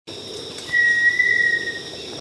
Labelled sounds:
Little Tinamou (Crypturellus soui)
- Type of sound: song
- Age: adult
- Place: La Vega, Cundinamarca, Colombia
- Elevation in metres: 1300
- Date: 2022-11-11 07:30